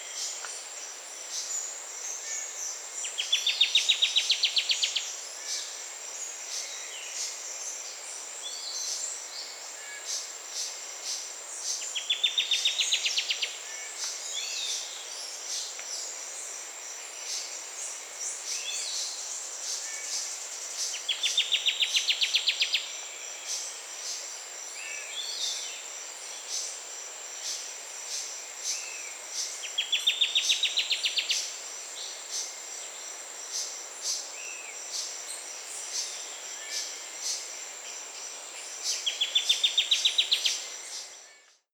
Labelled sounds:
Pacific Antwren (Myrmotherula pacifica)
- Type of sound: song